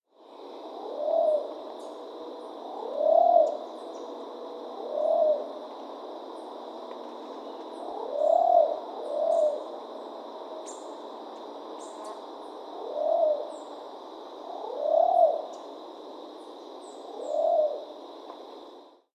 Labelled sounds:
Plumbeous Pigeon (Patagioenas plumbea)
- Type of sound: call
- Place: Abra Patricia road, San Martín, Peru
- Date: 2007-12-29 16:45
- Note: ID certainty 100%. (Archiv. tape 523 side A track 160 seq. A)